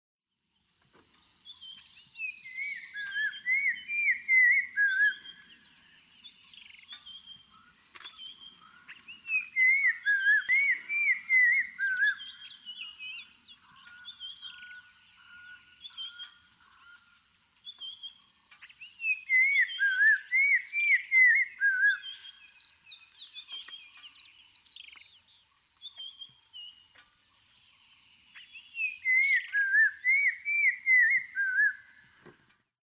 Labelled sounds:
Black-crowned Tchagra (Tchagra senegalus)
- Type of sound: song
- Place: Mopani area, Kruger National Park, Limpopo, South Africa
- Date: 2013-02-09 09:00